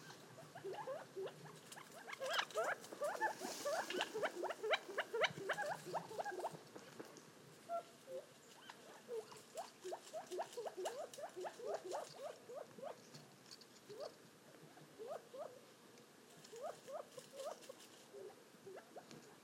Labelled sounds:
Gambel's Quail (Callipepla gambelii)
- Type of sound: call